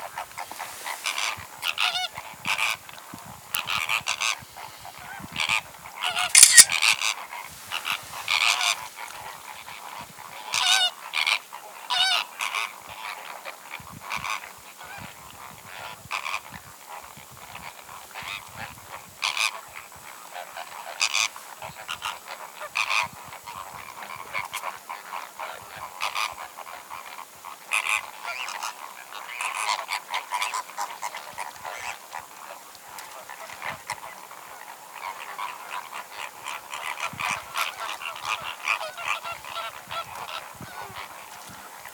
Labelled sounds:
Greater Flamingo (Phoenicopterus roseus)
- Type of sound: call
- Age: adult
- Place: Amboseli National Park, Kajiado County, Kenya
- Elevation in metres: 1100
- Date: 2024-01-16 08:36
- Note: Flock of about 50 birds on shallow lake. Lake level higher than usual. Lesser Flamingo were absent. Recording amplified and high pass filter applied using Audacity